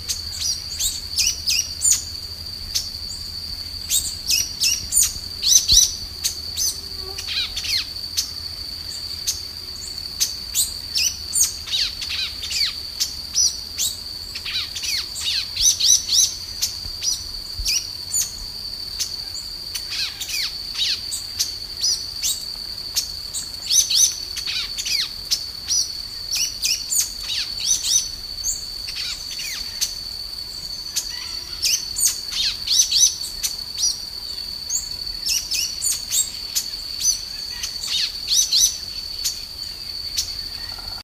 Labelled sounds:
Black-goggled Tanager (Trichothraupis melanops)
- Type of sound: song